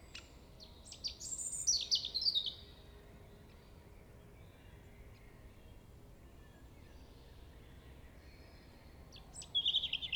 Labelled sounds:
European Robin (Erithacus rubecula)
- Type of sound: song